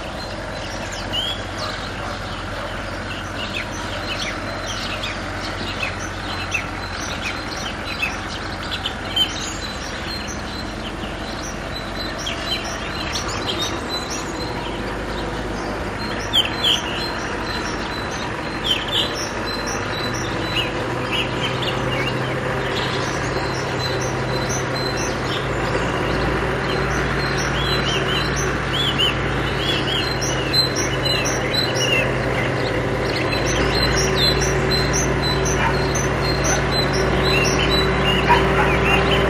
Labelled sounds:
Song Thrush (Turdus philomelos)
- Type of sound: song